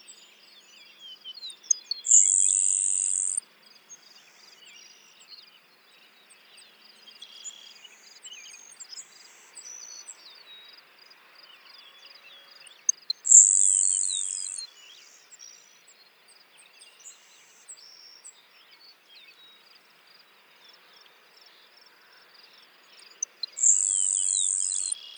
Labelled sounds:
Grasshopper Sparrow (Ammodramus savannarum)
- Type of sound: song